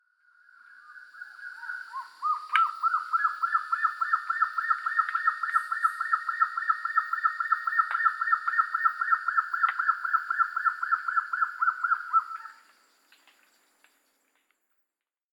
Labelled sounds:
Bushy-crested Hornbill (Anorrhinus galeritus)
- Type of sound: call
- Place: Lower Kinabatangan River, Sabah, Borneo, Malaysia
- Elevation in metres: 20
- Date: 2015-07-23 08:30